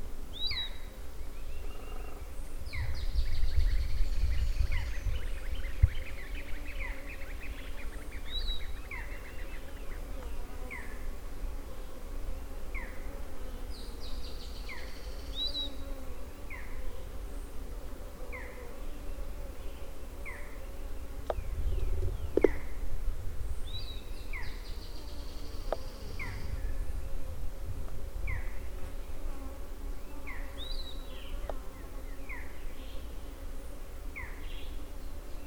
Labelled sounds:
Piratic Flycatcher (Legatus leucophaius)
- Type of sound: song